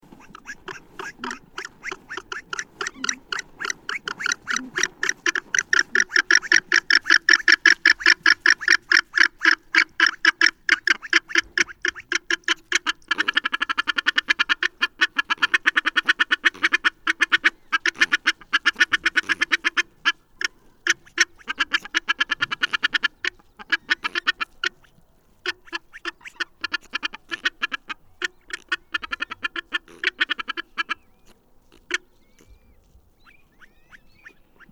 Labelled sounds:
Andean Goose (Chloephaga melanoptera)
- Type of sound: call
- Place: Parinacota, Parque Nacional Lauca, XV Region, Chile
- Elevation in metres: 4400
- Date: 2011-11-20 08:15
- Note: calls from a pair of birds, given as I was walking towards them